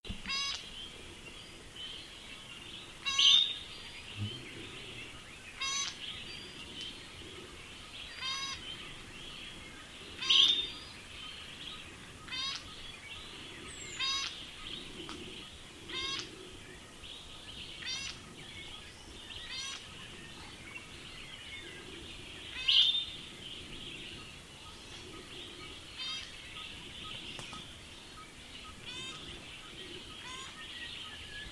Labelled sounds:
Green-backed Camaroptera (Camaroptera brachyura)
- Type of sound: call
- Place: Addo Elephant National Park, Western District, Eastern Cape, South Africa
- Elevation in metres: 220
- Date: 2016-05-14 10:00
- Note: Bird doing the bleating call from very low shrubs in a forest